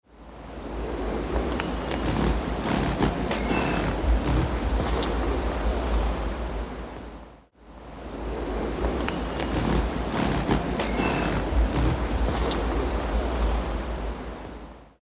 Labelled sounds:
Black-breasted Puffleg (Eriocnemis nigrivestis)
- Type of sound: call
- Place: Pichincha: Yanacocha, Volcán Pichincha, Ecuador
- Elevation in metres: 3500